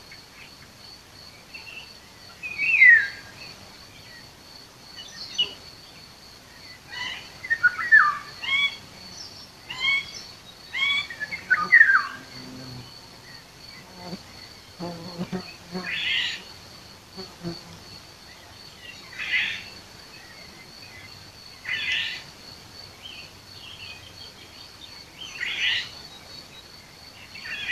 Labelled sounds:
Eurasian Golden Oriole (Oriolus oriolus)
- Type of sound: song